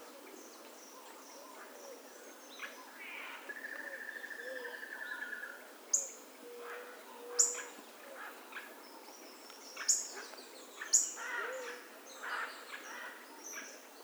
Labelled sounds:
Yellow-olive Flatbill (Tolmomyias sulphurescens)
- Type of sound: song